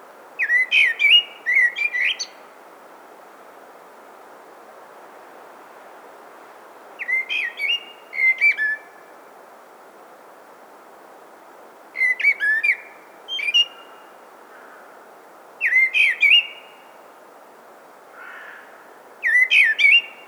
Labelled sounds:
Common Blackbird (Turdus merula)
- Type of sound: song